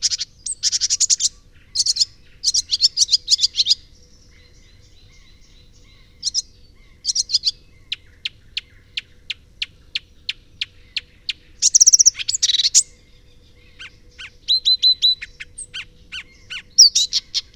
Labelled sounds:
Marsh Warbler (Acrocephalus palustris)
- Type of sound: song